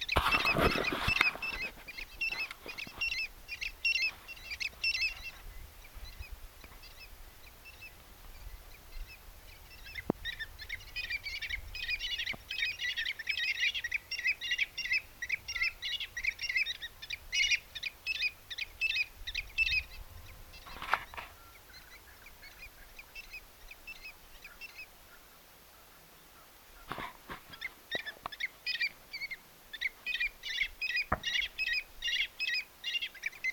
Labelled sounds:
Orange River Francolin (Scleroptila gutturalis)
- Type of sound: call